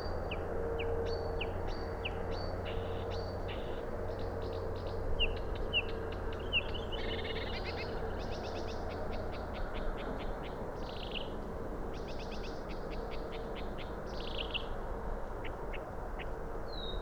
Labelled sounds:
Blyth's Reed Warbler (Acrocephalus dumetorum)
- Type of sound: song